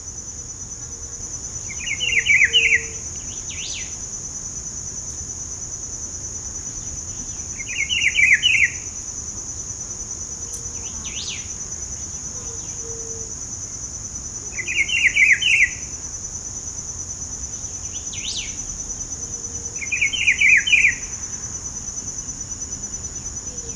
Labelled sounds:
Rufous-browed Peppershrike (Cyclarhis gujanensis)
- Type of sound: song
- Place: Victoria, Entre Ríos, Argentina
- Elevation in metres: 10
- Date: 2021-02-20 10:30